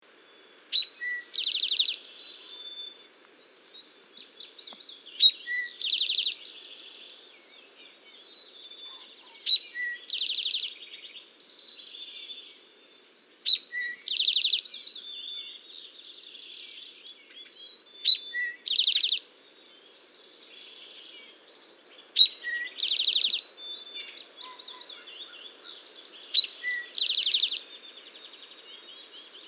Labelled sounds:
Eastern Towhee (Pipilo erythrophthalmus)
- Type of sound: song
- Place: Afton State Park, Washington County, Minnesota, United States
- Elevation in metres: 240
- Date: 2016-06-05 5:18
- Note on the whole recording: Singing from a wooded area along the trail near the campground